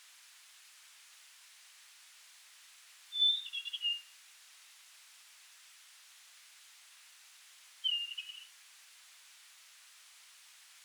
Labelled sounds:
Desert Wheatear (Oenanthe deserti)
- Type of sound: song